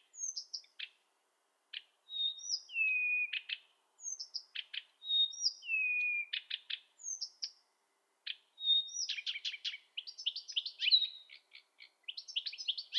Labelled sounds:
Blyth's Reed Warbler (Acrocephalus dumetorum)
- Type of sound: song